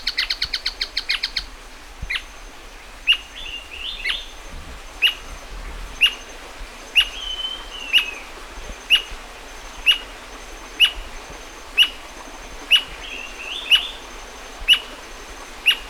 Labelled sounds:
Brasilia Tapaculo (Scytalopus novacapitalis)